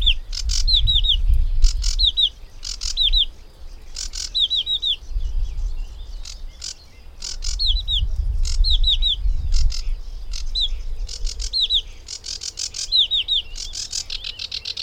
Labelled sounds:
Sedge Warbler (Acrocephalus schoenobaenus)
- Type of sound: song